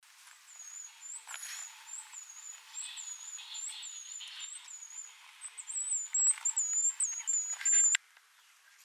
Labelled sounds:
African Spotted Creeper (Salpornis salvadori)
- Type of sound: song
- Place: Bale, Oromia, Ethiopia
- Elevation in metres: 1500
- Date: 2015-01-15 11:20
- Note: I have no recollection of this recording, but we were standing on the road in the forest, with the song coming somewhere from the canopy or mid-storey, hard to locate